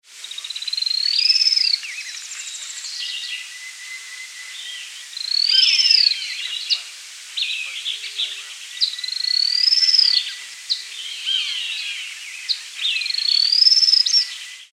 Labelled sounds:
Plain Inezia (Inezia inornata)
- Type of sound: song
- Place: Chicoana, Cachi, Jujuy, Argentina
- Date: 2002-10-28